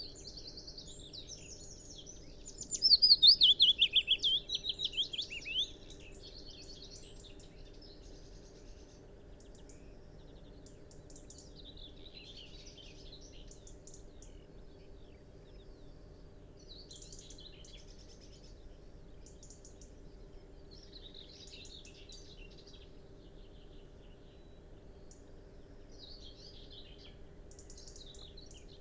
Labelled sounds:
Willow Warbler (Phylloscopus trochilus)
- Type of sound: song
- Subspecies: trochilus
- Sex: male
- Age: adult
- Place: Ryedale District (near Weaverthorpe), North Yorkshire, England, United Kingdom
- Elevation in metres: 110
- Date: 2020-06-02 08:23